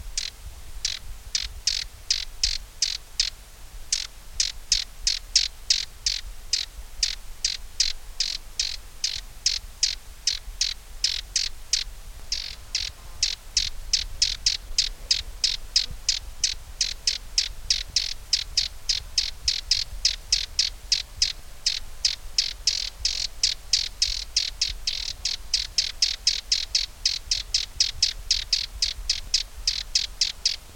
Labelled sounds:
Aberrant Bush Warbler (Horornis flavolivaceus)
- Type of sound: call
- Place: Darjeeling, Darjeeling, West Bengal, India
- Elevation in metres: 2400
- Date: 1989-05-15 09:50
- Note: One bird, a few m up in isolated small conifer. On open slope with ferns